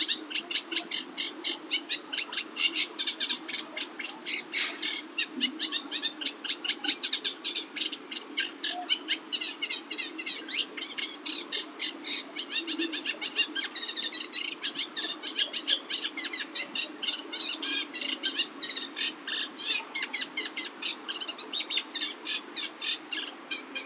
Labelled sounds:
Eurasian Reed Warbler (Acrocephalus scirpaceus)
- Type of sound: song